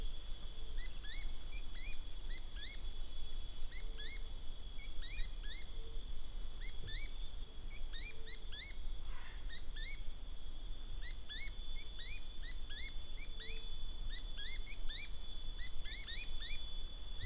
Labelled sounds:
Azara's Spinetail (Synallaxis azarae)
- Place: Santa Rufina, La Caldera, Salta, Argentina
- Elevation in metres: 1500
- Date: 2022-12-23 09:00